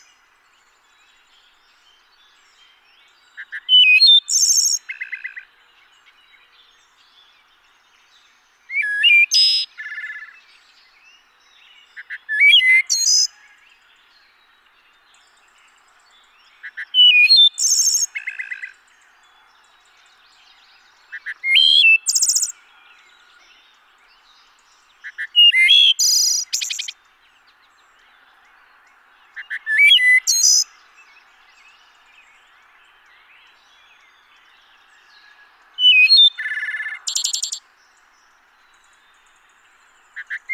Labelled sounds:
Wood Thrush (Hylocichla mustelina)
- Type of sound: song